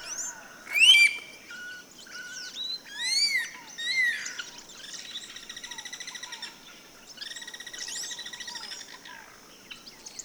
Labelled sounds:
Guira Cuckoo (Guira guira)
- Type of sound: alarme